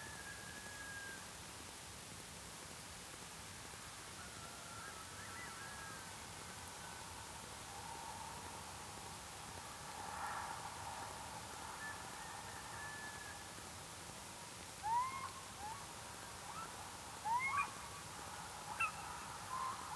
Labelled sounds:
Little Owl (Athene noctua)